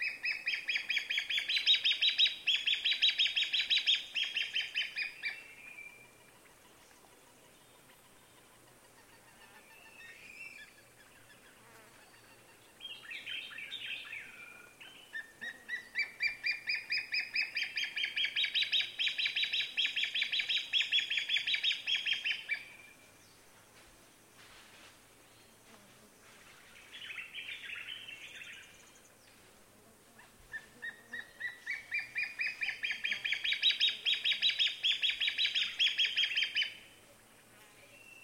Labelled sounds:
African Pied Hornbill (Lophoceros fasciatus)
- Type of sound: song